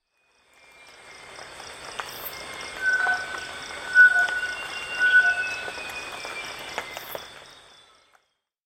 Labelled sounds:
Bornean Black Magpie (Platysmurus aterrimus)
- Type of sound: song
- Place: Kubah National Park, waterfall trail, Sarawak, Malaysia
- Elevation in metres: 340
- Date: 2013-12-12 07:00